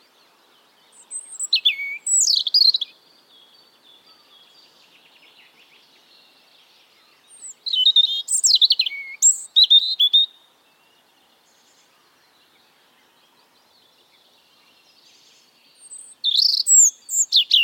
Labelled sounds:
European Robin (Erithacus rubecula)
- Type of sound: song
- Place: Kalmthoutse Heide, Antwerpen, Belgium
- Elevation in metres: 20
- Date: 2021-05-11 00:00